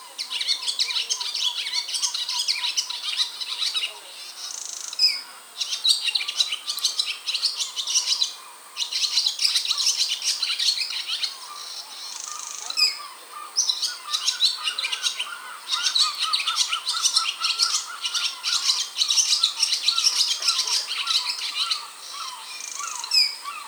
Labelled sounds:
Barn Swallow (Hirundo rustica)
- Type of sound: song
- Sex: male
- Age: adult
- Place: Greifswald, Mecklenburg-Vorpommern, Germany
- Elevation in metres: 0
- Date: 2017-07-22 10:00
- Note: bird was sitting on a twig on my balkony in about 4m distance, about 8m over ground, close to water; noise: human caughing original: 40 s 16bit 48 kHz PCM wav; MP3: 23 s 320 Kb/s 48 kHz high pass: 400 Hz 24 dB setup: Sennheiser MKE-400 + dead cat + Samsung Galaxy A510